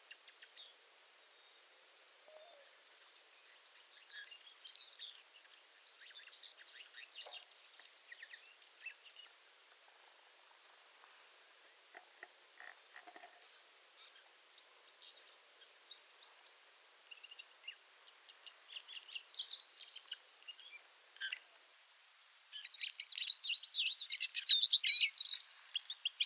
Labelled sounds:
Lawrence's Goldfinch (Spinus lawrencei)